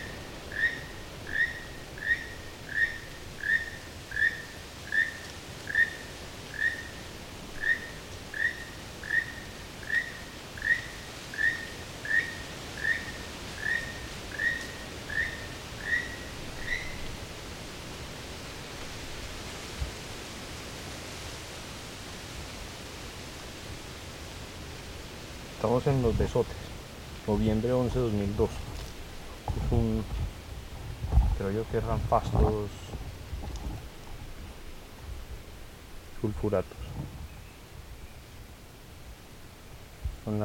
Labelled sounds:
Keel-billed Toucan (Ramphastos sulfuratus)
- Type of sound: song